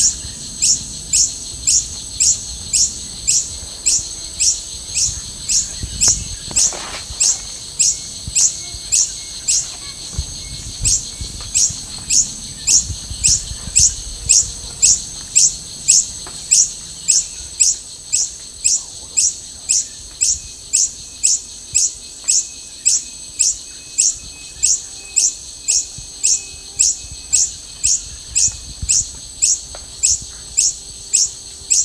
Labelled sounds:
Long-billed Hermit (Phaethornis longirostris)
- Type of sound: song